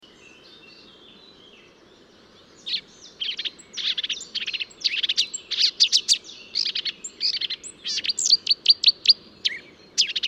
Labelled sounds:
Marsh Warbler (Acrocephalus palustris)
- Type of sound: song
- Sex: male
- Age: adult
- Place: Arrondissement de Pontarlier (near Sainte-Colombe), Doubs, Bourgogne-Franche-Comté, France
- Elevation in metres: 800
- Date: 2022-06-21 06:43